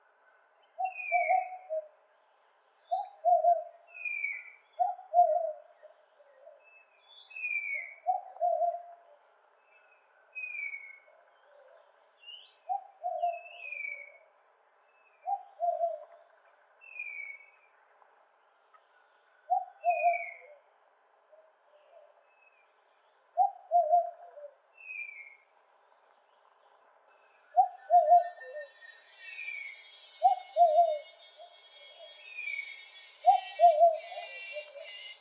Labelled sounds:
Plumbeous Pigeon (Patagioenas plumbea)
- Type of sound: song
- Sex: male
- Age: adult
- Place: Sadiri Lodge, Bolivia
- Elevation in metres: 900
- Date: 2023-11-03 06:14
- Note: not seen; counter-singing